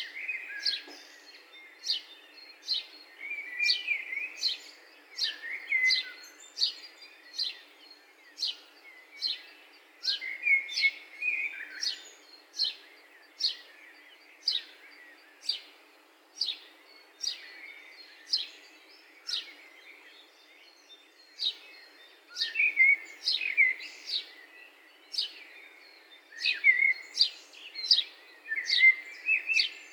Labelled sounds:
House Sparrow (Passer domesticus)